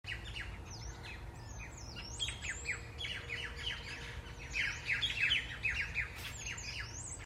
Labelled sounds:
Masked Laughingthrush (Pterorhinus perspicillatus)
- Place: Shangrao Shi, Jiangxi Sheng, China
- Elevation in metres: 70
- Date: 2021-04-18 09:00